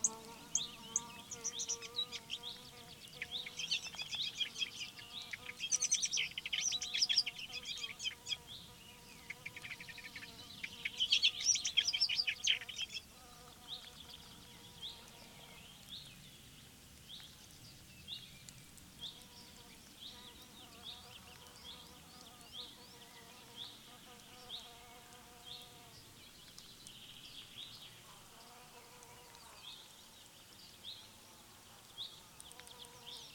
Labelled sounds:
Red-backed Shrike (Lanius collurio)